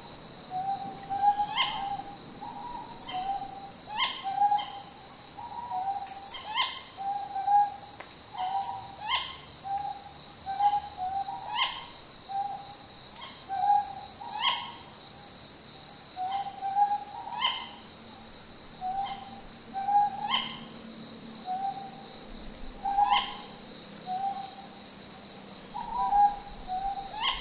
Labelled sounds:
Ryukyu Scops Owl (Otus elegans)
- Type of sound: song